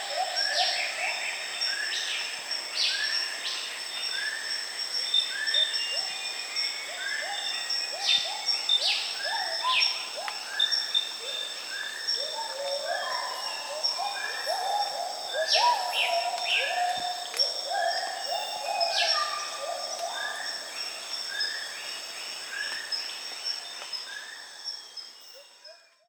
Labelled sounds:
Rufous-collared Kingfisher (Actenoides concretus)
- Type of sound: song